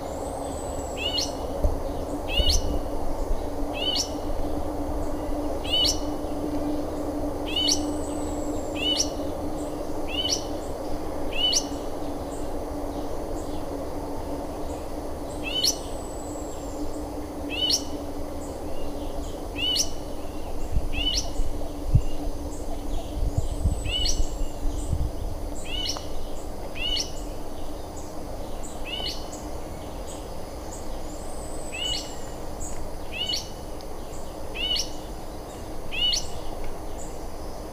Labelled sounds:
Olive Bulbul (Iole viridescens)
- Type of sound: call